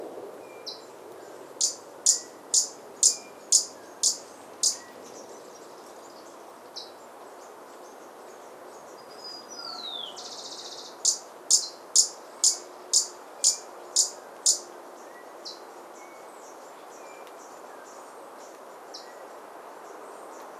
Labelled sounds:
Sparkling Violetear (Colibri coruscans)
- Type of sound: song
- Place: Bogota, Cundinamarca, Colombia
- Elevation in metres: 2600
- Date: 2018-07-02 07:00